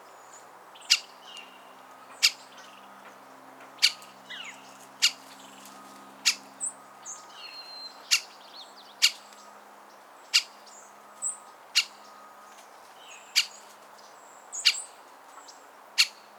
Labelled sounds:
California Thrasher (Toxostoma redivivum)
- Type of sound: call